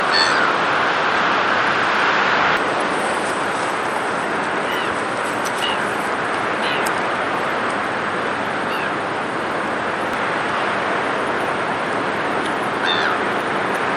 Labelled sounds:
Grey-headed Gull (Chroicocephalus cirrocephalus)
- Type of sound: call
- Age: adult
- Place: Rio Grande, Rio Grande do Sul, Brazil
- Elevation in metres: 10
- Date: 2021-11-12 8:05